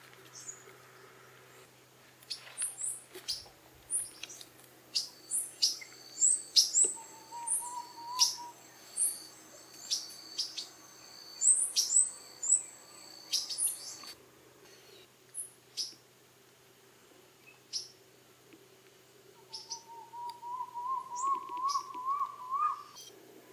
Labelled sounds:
Silver-beaked Tanager (Ramphocelus carbo)
- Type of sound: call, song
- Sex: male
- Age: adult
- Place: Condomínio Tucunaré, Sinop-Mato Grosso, Brazil
- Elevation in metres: 320
- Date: 2022-09-17 16:36
- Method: in the hand